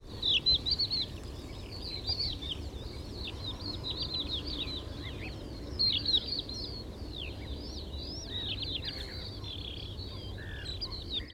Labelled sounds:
Crested Lark (Galerida cristata)
- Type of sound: flight call
- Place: Arrondissement d'Arles (near Arles), Bouches-du-Rhone, Provence-Alpes-Côte d'Azur, France
- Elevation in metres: 0
- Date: 2024-03-14 09:27